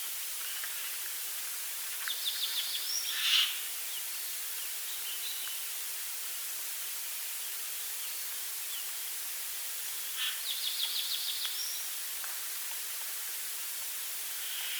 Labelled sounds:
Steller's Jay (Cyanocitta stelleri)
- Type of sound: call
- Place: Rustler Park, Chiricahua Mountains, Cochise County, Arizona, United States
- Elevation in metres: 2600
- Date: 1990-07-09